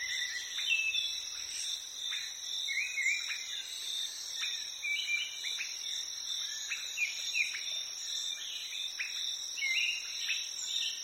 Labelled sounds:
White-throated Thrush (Turdus assimilis)
- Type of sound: song